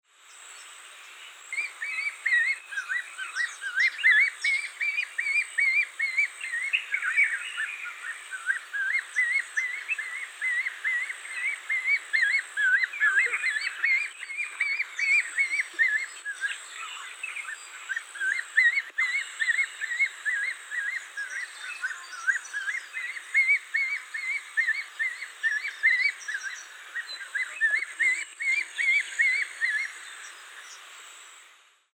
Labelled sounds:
Crowned Eagle (Stephanoaetus coronatus)
- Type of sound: flight call
- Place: Amani Mountain Reserve, Tanga, Tanzania
- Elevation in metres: 1100
- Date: 2011-11-05 09:07
- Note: One adult calling in flight while circling over clearings and fields high in the mountains